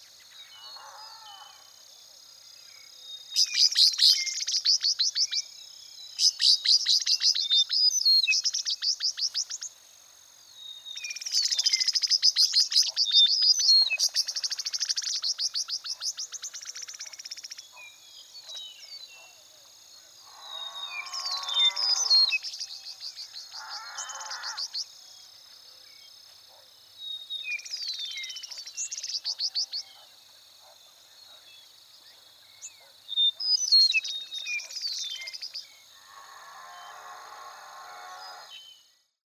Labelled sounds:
Eastern Meadowlark (Sturnella magna)